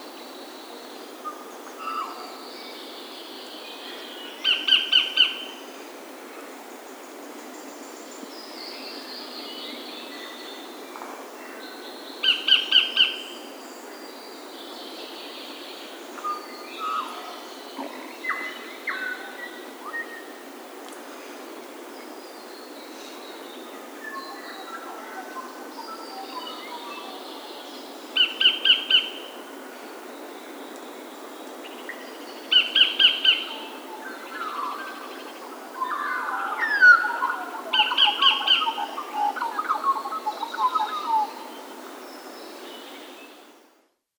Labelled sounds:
Sacred Kingfisher (Todiramphus sanctus)